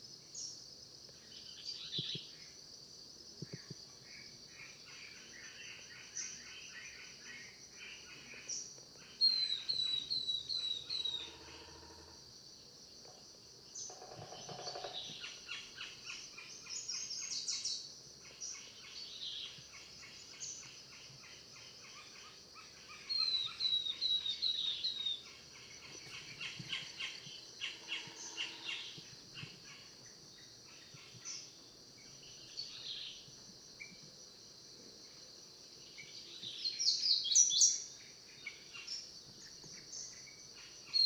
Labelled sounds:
Gila Woodpecker (Melanerpes uropygialis)